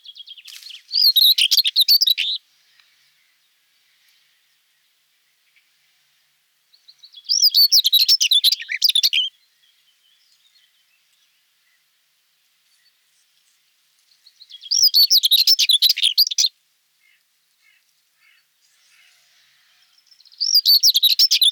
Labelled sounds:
Common Whitethroat (Curruca communis)
- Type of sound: song